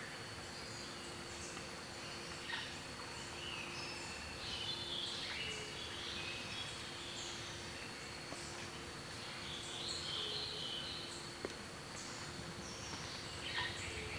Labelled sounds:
Rusty-breasted Antpitta (Grallaricula ferrugineipectus)
- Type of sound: song